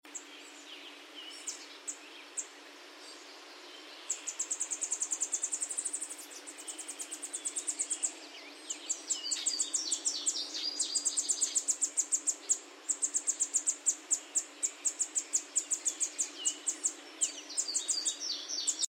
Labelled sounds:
American Redstart (Setophaga ruticilla)
- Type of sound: juvenile calls
- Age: juvenile
- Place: Palmyra, NJ, United States
- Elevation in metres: 5
- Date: 2010-06-12